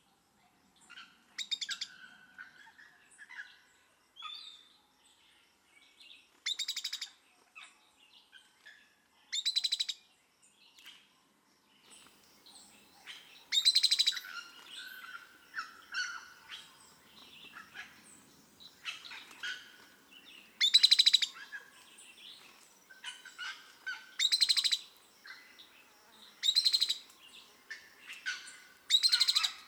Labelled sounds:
Fork-tailed Tody-Tyrant (Hemitriccus furcatus)
- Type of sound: song